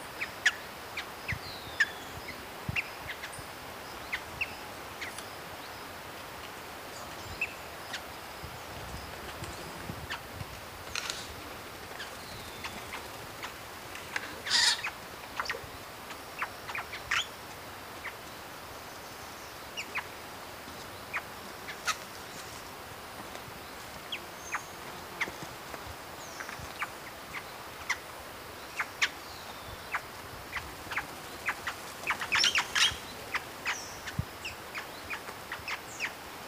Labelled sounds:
Red-bellied Grackle (Hypopyrrhus pyrohypogaster)
- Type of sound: contact call of a group of 6 ind